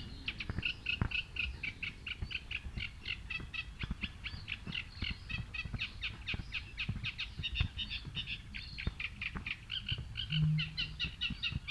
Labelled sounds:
Eurasian Bittern (Botaurus stellaris)
- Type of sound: song